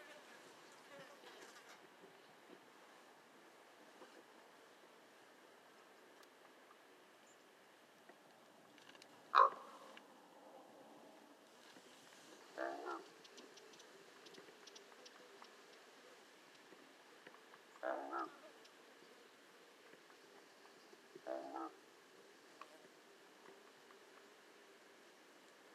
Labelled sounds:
Northern Raven (Corvus corax)
- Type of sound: call